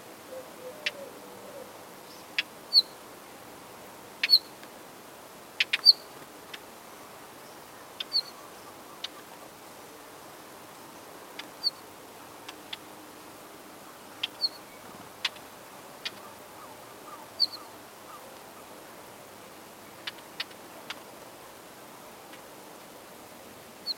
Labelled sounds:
Northern Wheatear (Oenanthe oenanthe)
- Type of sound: alarm call